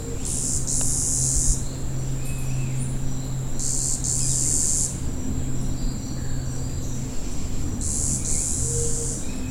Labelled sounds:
Orange-billed Sparrow (Arremon aurantiirostris)
- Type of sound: call
- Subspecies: erythrorhynchus
- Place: Tocaima, Cundinamarca, Colombia
- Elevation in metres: 400
- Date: 2018-09-19 07:09